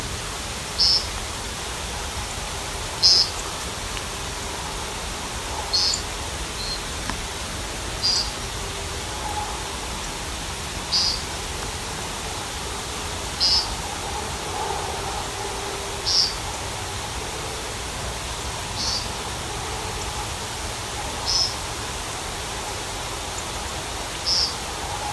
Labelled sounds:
American Woodcock (Scolopax minor)
- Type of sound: flight call, song
- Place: Rockville Rd., La Cygne Wildlife Area, Miami County, Kansas, United States
- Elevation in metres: 260
- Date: 2017-02-11 18:30